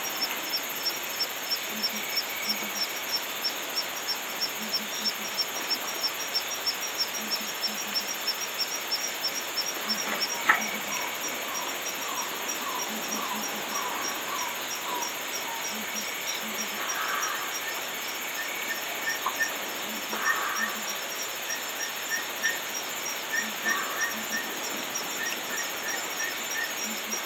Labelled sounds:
African Barred Owlet (Glaucidium capense)